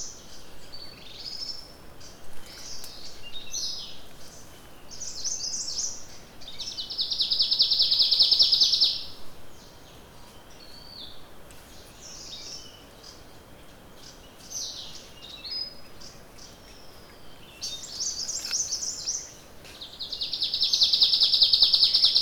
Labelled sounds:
Hume's Treecreeper (Certhia manipurensis)
- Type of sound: song